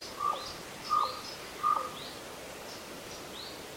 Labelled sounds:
Carrion Crow (Corvus corone)
- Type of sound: song
- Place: Plomodiern, Finistere, Brittany, France
- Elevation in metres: 30
- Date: 2014-08-15 10:00